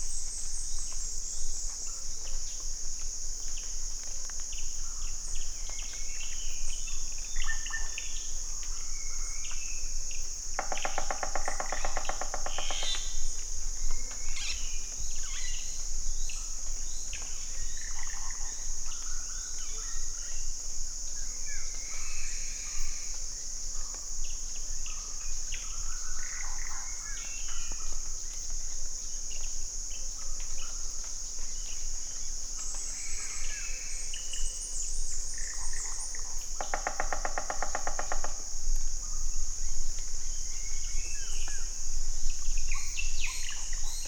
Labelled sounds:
Ashy Woodpecker (Mulleripicus fulvus)
- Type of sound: drumming